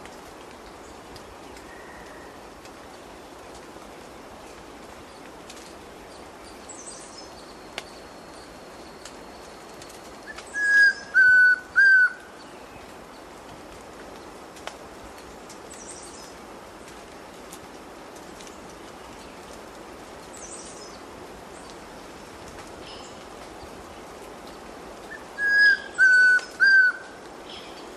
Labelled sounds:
Chestnut-crowned Antpitta (Grallaria ruficapilla)
- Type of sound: song